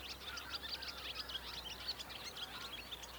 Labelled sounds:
Barn Swallow (Hirundo rustica)
- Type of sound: song
- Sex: male
- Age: adult
- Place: Rannaküla, Elva Parish, Tartu maakond, Estonia
- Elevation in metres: 40
- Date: 2023-04-24 14:05